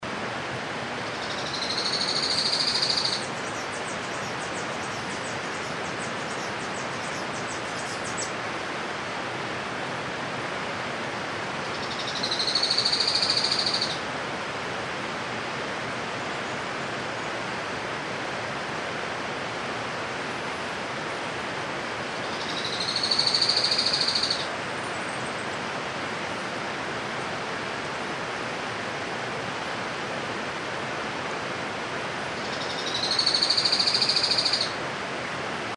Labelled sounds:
Flammulated Treehunter (Thripadectes flammulatus)
- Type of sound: song
- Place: Azuay, Ecuador
- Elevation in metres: 3100
- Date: 2014-11-11 08:00